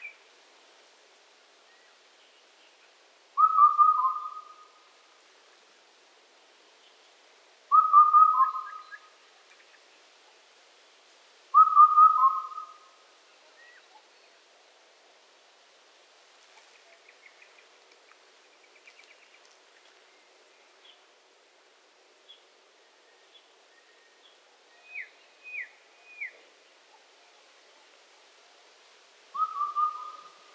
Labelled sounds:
Indian Cuckoo (Cuculus micropterus)
- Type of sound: song